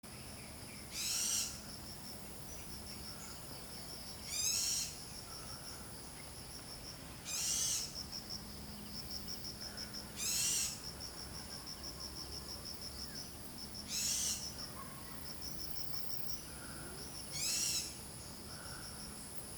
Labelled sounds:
Mindoro Bulbul (Hypsipetes mindorensis)
- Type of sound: call
- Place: Puerto Galera, Oriental Mindoro, MIMAROPA, Philippines
- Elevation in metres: 340
- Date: 2016-10-10 07:00